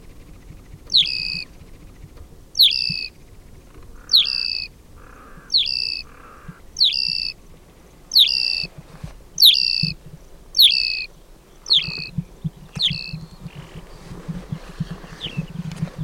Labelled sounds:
Tawny Pipit (Anthus campestris)
- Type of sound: song
- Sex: male
- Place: L'Aquila, Provincia dell'Aquila, Abruzzo, Italy
- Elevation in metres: 1700
- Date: 2019-07-15 10:01
- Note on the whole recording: The longest sequence of notes have been issued in flight